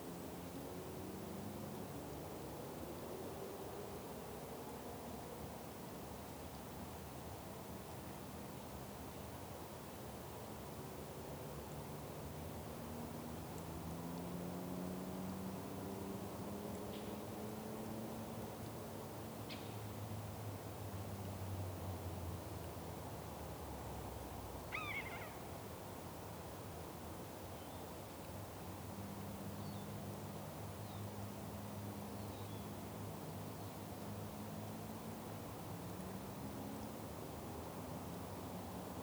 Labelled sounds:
Eurasian Jay (Garrulus glandarius)
- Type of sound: call